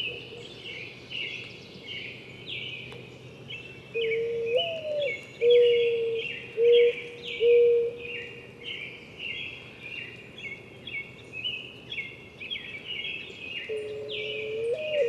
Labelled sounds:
Mourning Dove (Zenaida macroura)
- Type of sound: call